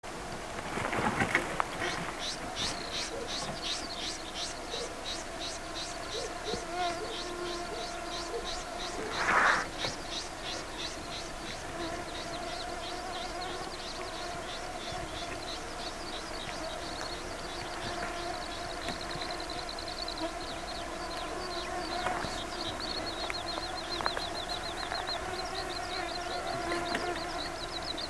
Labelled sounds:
Pin-tailed Snipe (Gallinago stenura)
- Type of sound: song
- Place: Khonuu, Momskiy Natsional'nyy Ulus, Respublika Sakha (Yakutiya), Russian Federation
- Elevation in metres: 190
- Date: 2021-06-05 09:00